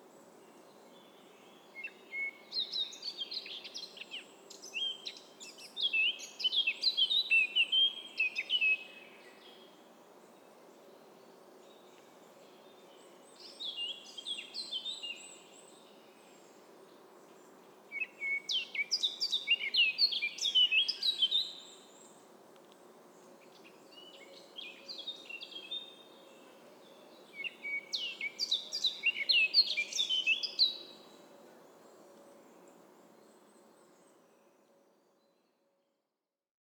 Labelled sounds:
Eurasian Blackcap (Sylvia atricapilla)